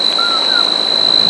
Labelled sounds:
Common Poorwill (Phalaenoptilus nuttallii)
- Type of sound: call
- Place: Vekol Wash, Maricopa County, Arizona, United States
- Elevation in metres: 550
- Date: 2015-05-02 21:00